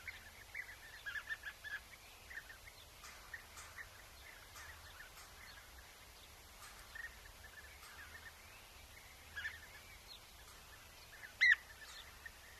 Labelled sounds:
European Bee-eater (Merops apiaster)